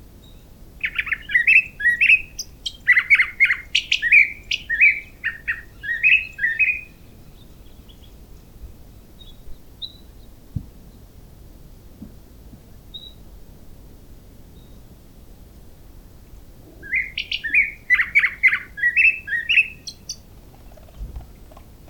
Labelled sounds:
Curve-billed Thrasher (Toxostoma curvirostre)
- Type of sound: song